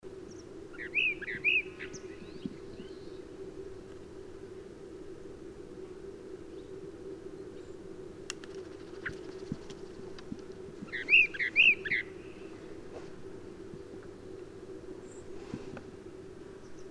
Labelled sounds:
Western Orphean Warbler (Curruca hortensis)
- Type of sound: song
- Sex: male
- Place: Bellaguarda, Les Solanes, Les Garrigues, Catalunya, Spain
- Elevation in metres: 650
- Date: 2014-06-23 08:11
- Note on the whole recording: abandoned olive grove